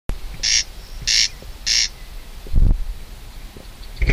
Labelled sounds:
Corn Crake (Crex crex)
- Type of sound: song
- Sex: male
- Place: Saint-Laurent-du-Mottay, Maine-et-Loire, Pays de la Loire, France
- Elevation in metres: 10
- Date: 2013-05-18 14:00